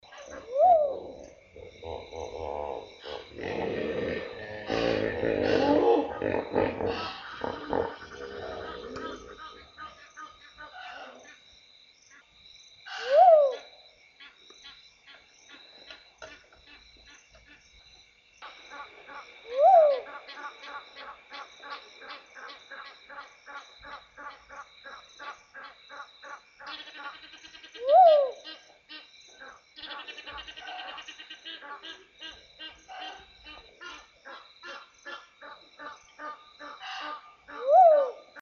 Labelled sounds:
African Wood Owl (Strix woodfordii)
- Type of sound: call
- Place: South Luangwa National Park, Zambia
- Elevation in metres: 510
- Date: 2004-06-02 19:00
- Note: Hippos calling in background